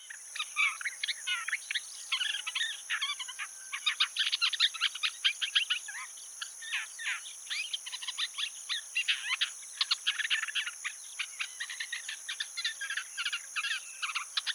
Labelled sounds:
Thick-billed Warbler (Arundinax aedon)
- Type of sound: song
- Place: That Luang Tai, Vientiane Prefecture, Laos
- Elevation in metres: 170
- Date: 2020-04-05 08:45